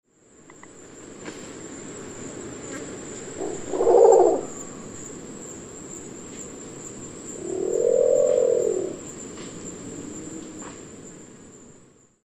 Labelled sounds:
Pacific Imperial Pigeon (Ducula pacifica)
- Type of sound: call
- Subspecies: pacifica
- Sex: male
- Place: Coastal Rainforest, Lake Te Roto area, Atiu, Cook Islands, New Zealand
- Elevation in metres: 20
- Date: 2012-07-30 16:32
- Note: Both the trill call and the hoot. Bird moving in top strata of a fruiting tree in coastal rainforest. Recording equipment: Telinga Pro 7 Stereo Dat Mic, Sound devices 702